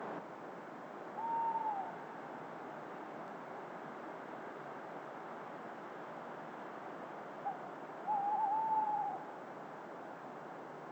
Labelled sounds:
Tawny Owl (Strix aluco)
- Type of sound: song
- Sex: male
- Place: Siebentischwald, Augsburg, Bavarian Swabia, Bavaria(katta 1), Germany
- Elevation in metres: 500
- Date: 2016-02-11 05:30